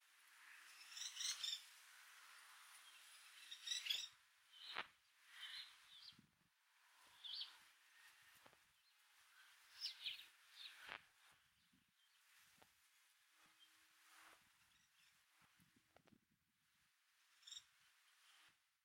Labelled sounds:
African Grey Woodpecker (Dendropicos goertae)
- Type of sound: call
- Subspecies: goertae
- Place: Les Mamelles, Dakar, Senegal
- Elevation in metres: 20
- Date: 2015-04-13 08:45
- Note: Two birds together (one calling), a male and female or juvenile. Quite a bit of background noise (wind, traffic) partially filtered out